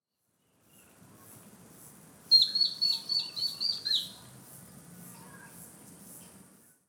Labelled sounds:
Comb-crested Jacana (Irediparra gallinacea)
- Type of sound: call
- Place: Cattana Wetlands, Queensland, Australia
- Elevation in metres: 10
- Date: 2017-01-22 08:00